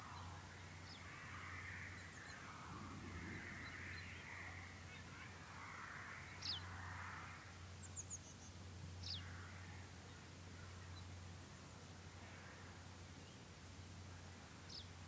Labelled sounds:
Tawny Pipit (Anthus campestris)
- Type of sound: flight call
- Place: Kalmthout, Antwerpen, Vlaanderen, Belgium
- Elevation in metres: 20
- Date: 2020-09-11 08:00